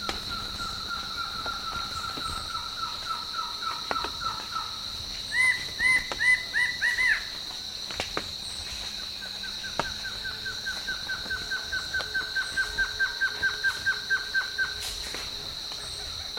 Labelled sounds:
Mouse-colored Antshrike (Thamnophilus murinus)